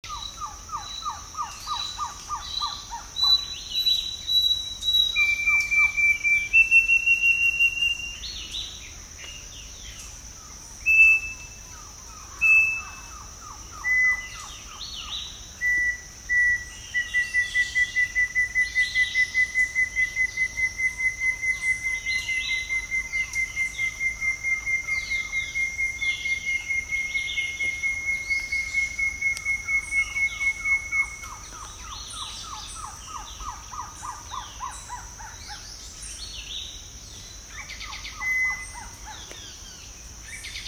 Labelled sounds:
Southern Nightingale-Wren (Microcerculus marginatus)
- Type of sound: song
- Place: Centro de Investigación y Conservación de Río Los Amigos (CICRA), Peru
- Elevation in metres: 260
- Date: 2018-08-12 09:00